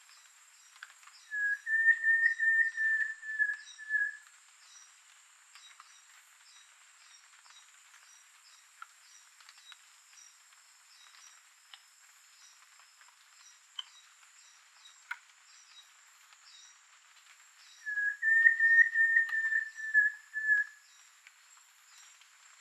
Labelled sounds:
Streak-chested Antpitta (Hylopezus perspicillatus)
- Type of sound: song
- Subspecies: periophthalmicus
- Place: Luis Vargas Torres (Cab. en Playa de Oro) (near Playa de Oro), Eloy Alfaro, Esmeraldas, Ecuador
- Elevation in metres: 90
- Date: 2019-11-08 08:00